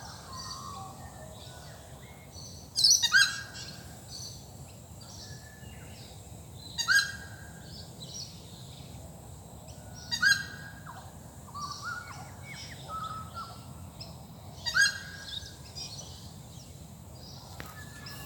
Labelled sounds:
Noisy Friarbird (Philemon corniculatus)
- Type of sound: call